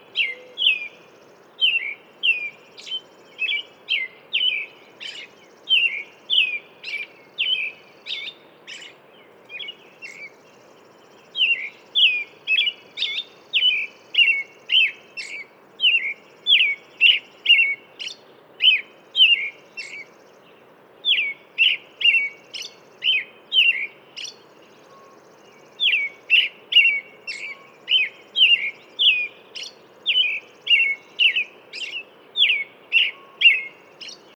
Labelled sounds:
American Robin (Turdus migratorius)
- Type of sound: song